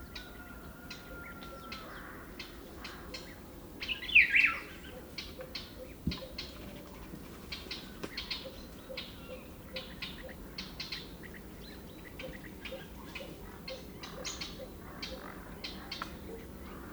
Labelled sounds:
Eurasian Golden Oriole (Oriolus oriolus)